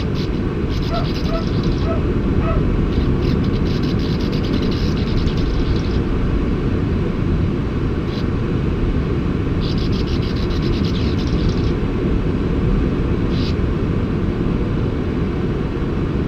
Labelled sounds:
Sand Martin (Riparia riparia)